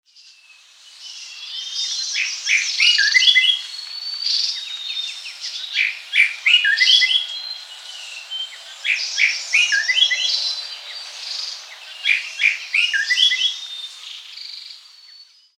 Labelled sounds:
Greater Racket-tailed Drongo (Dicrurus paradiseus)
- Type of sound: song
- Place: Doi Inthanon, Thailand
- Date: 2003-03-26